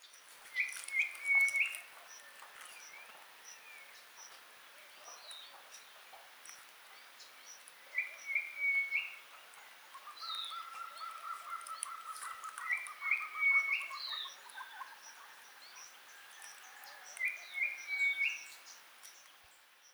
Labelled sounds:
Orange-breasted Bushshrike (Chlorophoneus sulfureopectus)
- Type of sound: song
- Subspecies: sulfureopectus
- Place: Réserve Naturelle Communautaire de Dindefelo, Kédougou, Senegal
- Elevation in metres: 240
- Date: 2018-02-25 08:00